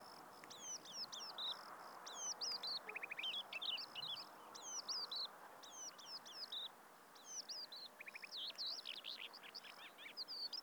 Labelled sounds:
Calandra Lark (Melanocorypha calandra)
- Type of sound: song
- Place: Bessaparski Hills, Pazardzhik, Bulgaria
- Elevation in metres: 270
- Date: 2022-05-04 13:21